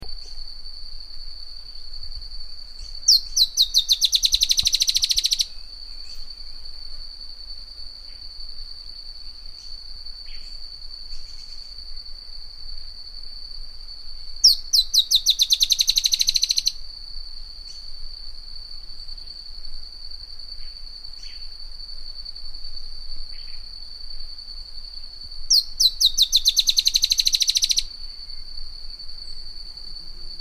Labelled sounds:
Dusky-tailed Antbird (Drymophila malura)
- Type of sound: song
- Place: Mirim Doce, Santa Catarina, Brazil
- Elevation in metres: 400
- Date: 2014-01-18 08:30